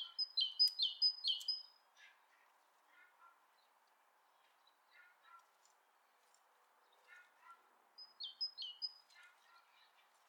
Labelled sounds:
Great Tit (Parus major)
- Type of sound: song